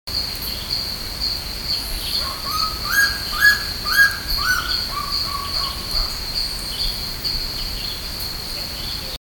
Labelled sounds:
Brown Mesite (Mesitornis unicolor)
- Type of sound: song
- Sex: male
- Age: adult
- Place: Vohiparara Section, Ranomafana National Park, Madagascar
- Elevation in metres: 1100
- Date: 2021-01-14 09:50